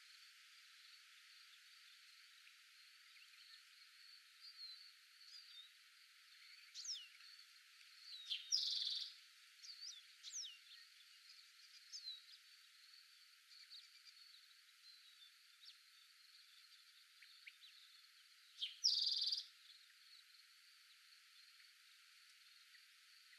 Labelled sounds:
Spotted Towhee (Pipilo maculatus)
- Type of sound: song